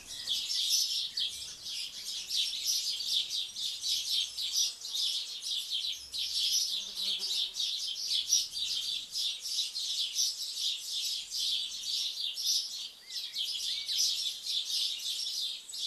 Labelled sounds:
House Sparrow (Passer domesticus)